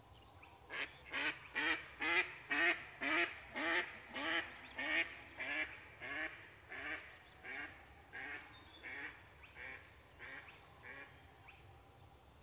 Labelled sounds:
Mallard (Anas platyrhynchos)
- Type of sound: flight call
- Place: Gmina Jeziorzany (near Blizocin), Lubartów County, Lublin Voivodeship, Poland
- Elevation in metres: 130
- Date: 2022-04-24 04:10
- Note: (automatic record SM4)